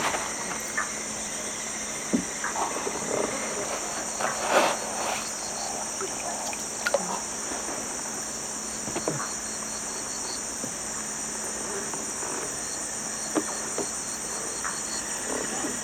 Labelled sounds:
Greater Ani (Crotophaga major)
- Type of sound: call
- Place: Sacha Lodge, Sucumbios, Ecuador
- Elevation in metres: 240
- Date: 2019-01-23 16:00
- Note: Six birds were sitting together on the edge of a lake. Several vocalized a short soft grunt. Tropical rain forest